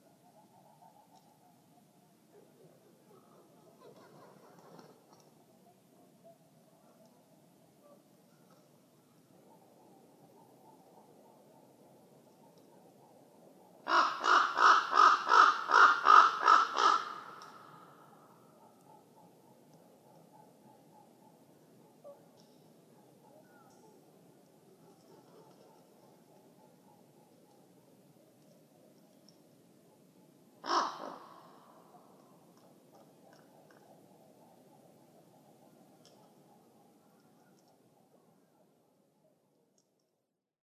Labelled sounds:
Northern Raven (Corvus corax)
- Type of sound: call